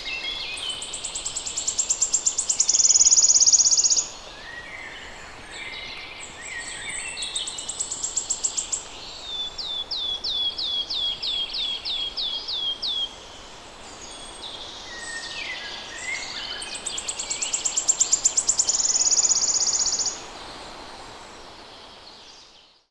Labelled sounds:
Wood Warbler (Phylloscopus sibilatrix)
- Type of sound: song